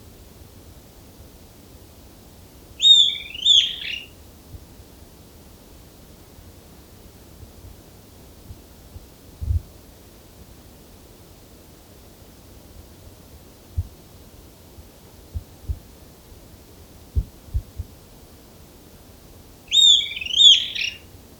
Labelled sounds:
Southern Antpipit (Corythopis delalandi)
- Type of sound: song
- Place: Iaras, Iaras, São Paulo, Brazil
- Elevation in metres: 650
- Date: 2018-05-15 14:30